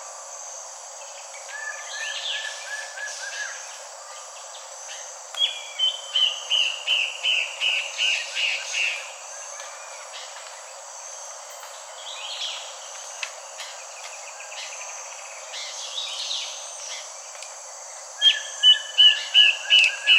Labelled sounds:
Yellow-browed Antbird (Hypocnemis hypoxantha)
- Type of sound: song